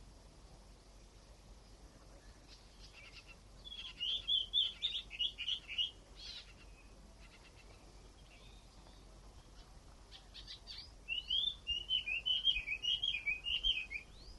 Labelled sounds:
Spiny Babbler (Turdoides nipalensis)
- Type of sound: song